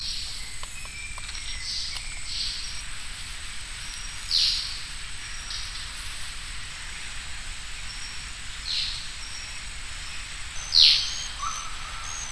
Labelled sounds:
Green-and-rufous Kingfisher (Chloroceryle inda)
- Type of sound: call
- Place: Balneario Subucual, Sucre, Venezuela
- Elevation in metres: 0
- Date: 2003-07-29 17:30
- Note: ID certainty 100%. (Archiv. tape 173 side B track 20 seq. A)